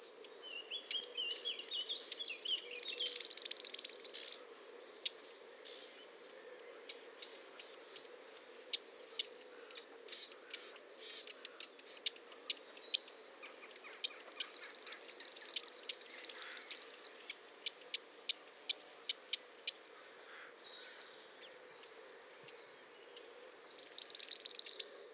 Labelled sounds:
Common Grasshopper Warbler (Locustella naevia)
- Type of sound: alarm call, call, flight call, various calls
- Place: Gif-sur-Yvette, Essonne, Île-de-France, France
- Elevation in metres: 70
- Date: 2020-07-26 06:00